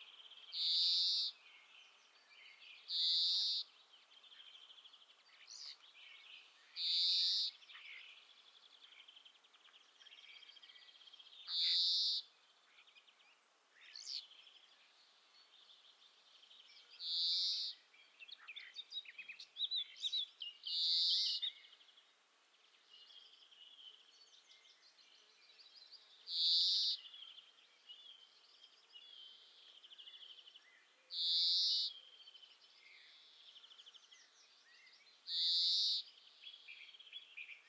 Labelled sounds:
European Greenfinch (Chloris chloris)
- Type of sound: song